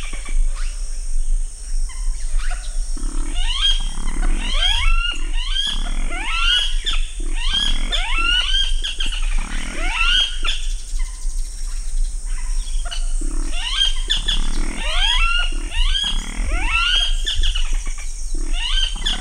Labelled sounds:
Blackish Rail (Pardirallus nigricans)
- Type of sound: duet